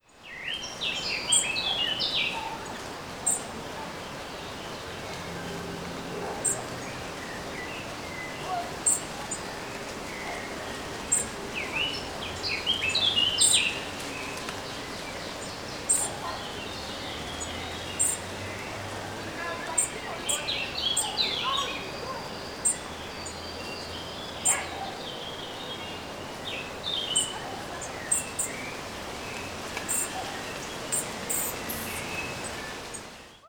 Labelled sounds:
European Robin (Erithacus rubecula)
- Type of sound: begging call
- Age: juvenile
- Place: São José (near Ponta Delgada), Ponta Delgada, Azores, Portugal
- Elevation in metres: 40
- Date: 2015-07-01 12:30
- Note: Flying fledgeling calling in a city park, finally getting food from an adult after 00:29